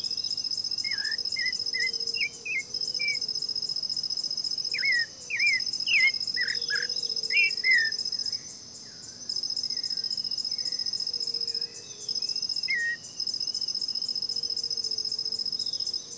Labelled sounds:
Pale-breasted Thrush (Turdus leucomelas)
- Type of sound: dawn song